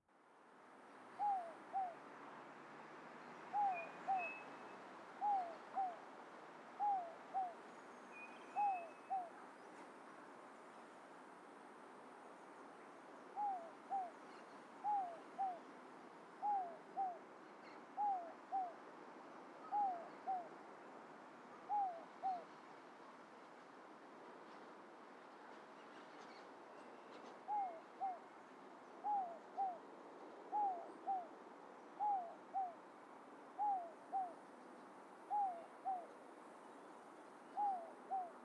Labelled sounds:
Inca Dove (Columbina inca)
- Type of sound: song
- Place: Santa Ana, Provincia de San José (United World College Costa Rica), Costa Rica
- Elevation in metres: 900
- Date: 2017-01-27 08:30
- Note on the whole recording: Song edited using Audacity. A longer, unedited .wav file is available upon request